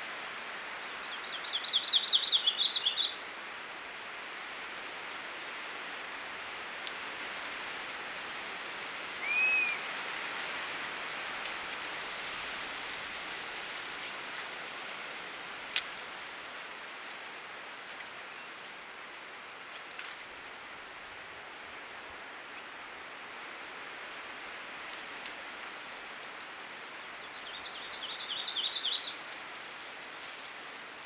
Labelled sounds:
Painted Whitestart (Myioborus pictus)
- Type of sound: song